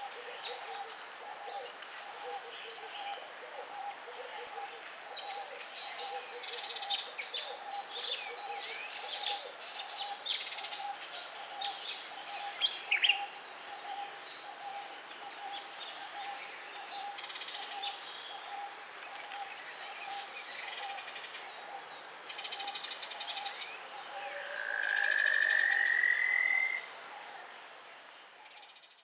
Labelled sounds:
Spotted Honeyguide (Indicator maculatus)
- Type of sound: song